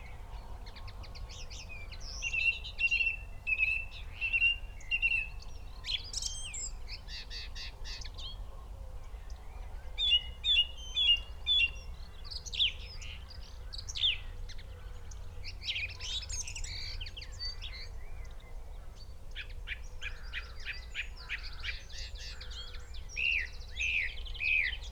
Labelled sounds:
Song Thrush (Turdus philomelos)
- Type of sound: song